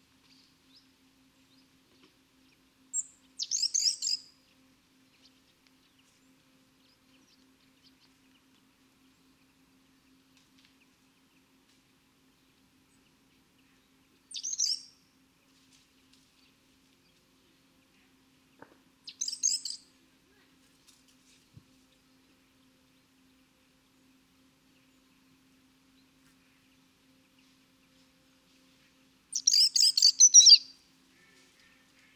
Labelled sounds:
European Robin (Erithacus rubecula)